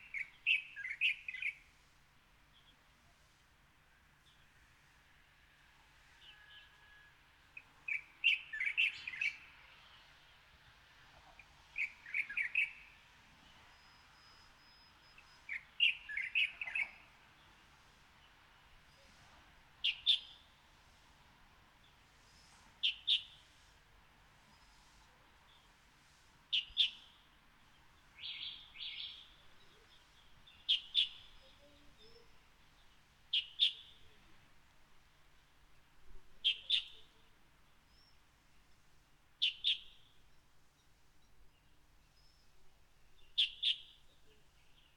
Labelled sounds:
Light-vented Bulbul (Pycnonotus sinensis)
- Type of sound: song